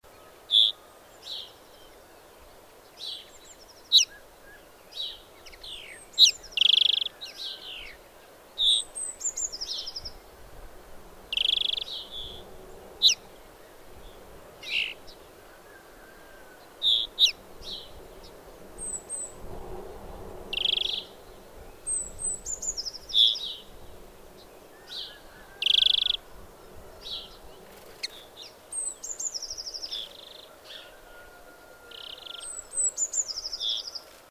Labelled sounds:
Common Linnet (Linaria cannabina)
- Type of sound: call, song, conflict call
- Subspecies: cannabina
- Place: Janowica village, Poland
- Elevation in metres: 170
- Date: 2010-03-20 11:00